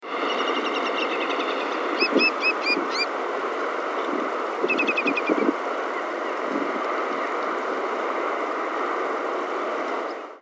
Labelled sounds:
Eurasian Whimbrel (Numenius phaeopus)
- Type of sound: call, flight call
- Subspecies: variegatus
- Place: Gunsan, Jeollabuk-do, South Korea
- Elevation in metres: 0
- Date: 2014-04-25 09:30